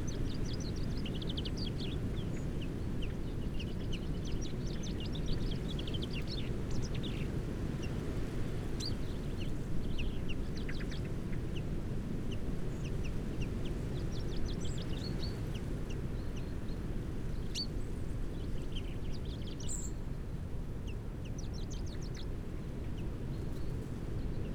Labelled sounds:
Common Chaffinch (Fringilla coelebs)
- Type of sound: call